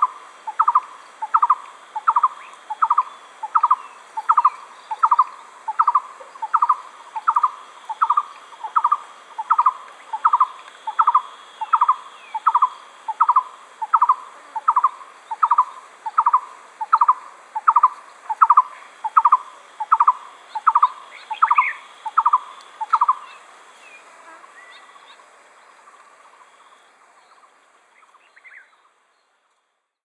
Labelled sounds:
Blue-throated Barbet (Psilopogon asiaticus)
- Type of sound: song